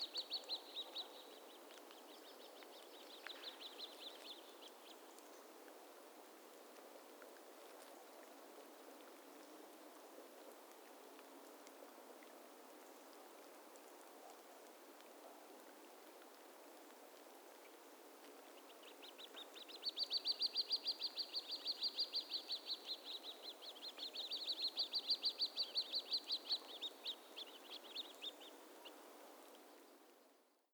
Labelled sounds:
Little Grebe (Tachybaptus ruficollis)